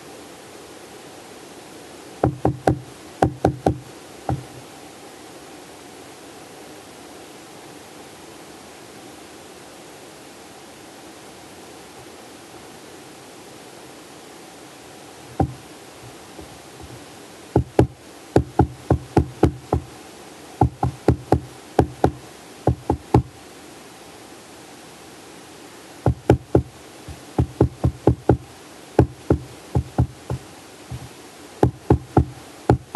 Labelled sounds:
Black Woodpecker (Dryocopus martius)
- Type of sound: drumming